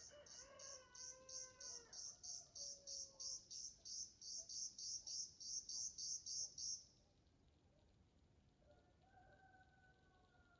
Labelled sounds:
Cyprus Wheatear (Oenanthe cypriaca)
- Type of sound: song